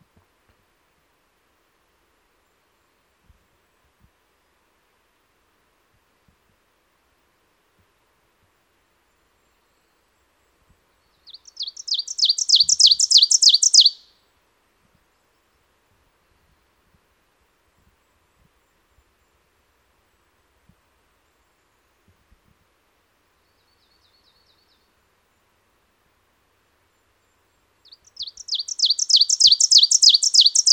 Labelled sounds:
Ovenbird (Seiurus aurocapilla)
- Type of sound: song